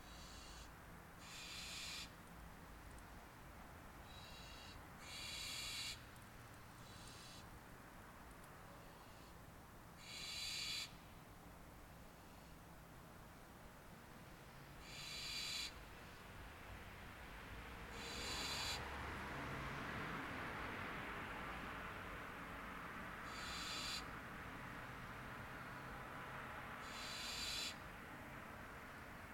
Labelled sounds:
Western Barn Owl (Tyto alba)